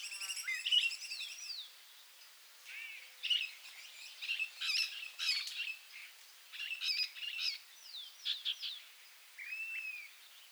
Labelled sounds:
Dusky-capped Flycatcher (Myiarchus tuberculifer)
- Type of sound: call